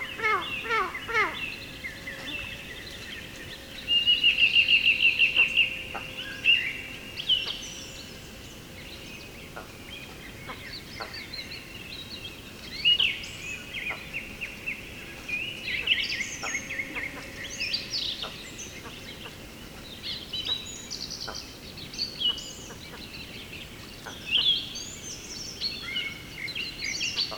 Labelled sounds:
Willow Ptarmigan (Lagopus lagopus)